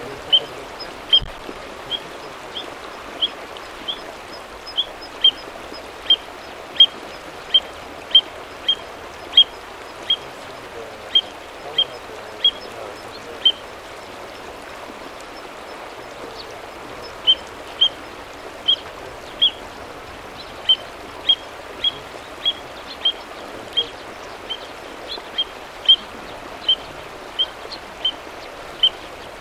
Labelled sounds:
Long-billed Plover (Charadrius placidus)